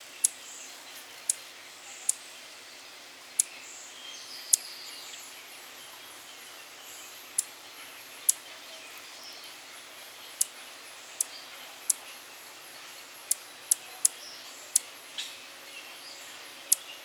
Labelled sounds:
Antillean Crested Hummingbird (Orthorhyncus cristatus)
- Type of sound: call
- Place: Castries, St Lucia
- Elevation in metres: 20
- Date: 2005-07-12 13:00